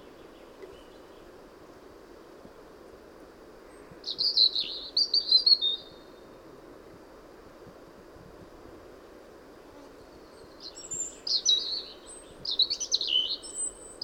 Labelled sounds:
European Robin (Erithacus rubecula)
- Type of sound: song